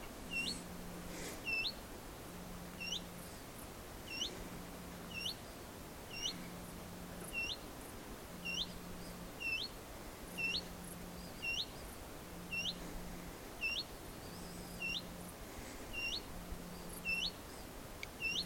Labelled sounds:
Common Chiffchaff (Phylloscopus collybita)
- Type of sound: call
- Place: Landsort, Sweden
- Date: 2014-09-19 10:00